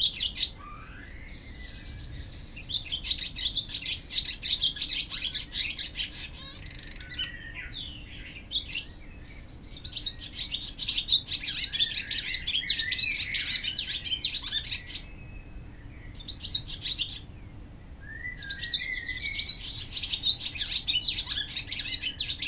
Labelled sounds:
Barn Swallow (Hirundo rustica)
- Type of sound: song